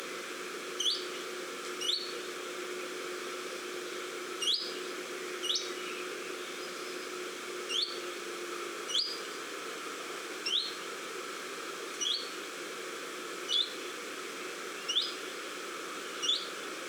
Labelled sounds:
Common Chiffchaff (Phylloscopus collybita)
- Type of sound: call
- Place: Montpellier, Hérault, Languedoc-Roussillon, France
- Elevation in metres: 50
- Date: 2020-04-05 07:59